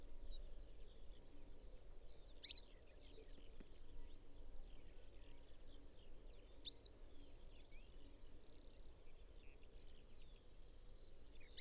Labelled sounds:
Western Yellow Wagtail (Motacilla flava)
- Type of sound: call, flight call
- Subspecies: flavissima
- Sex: male
- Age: adult
- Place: Ryedale District (near West Lutton), North Yorkshire, England, United Kingdom
- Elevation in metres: 90
- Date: 2023-05-29 06:40